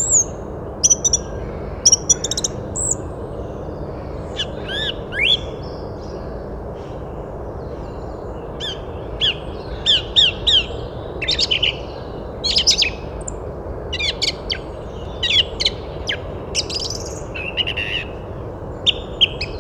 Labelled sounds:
Song Thrush (Turdus philomelos)